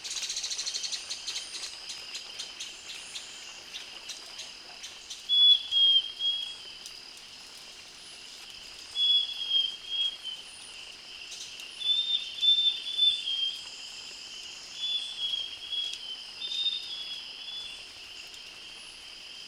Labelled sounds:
Cordillera Azul Antbird (Myrmoderus eowilsoni)